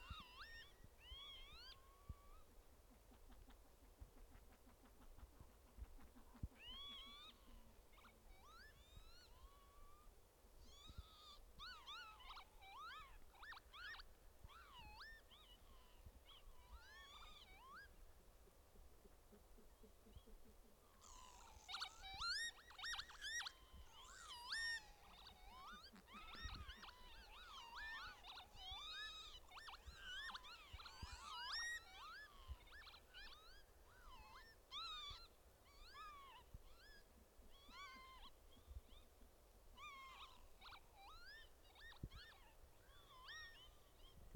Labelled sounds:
Northern Lapwing (Vanellus vanellus)
- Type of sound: flight call, song
- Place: Highland, Scotland, United Kingdom
- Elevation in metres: 300
- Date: 2017-03-11 19:30
- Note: Night-time displays of newly arrived male Lapwings in a breeding area on arable farmland in the Scottish Highlands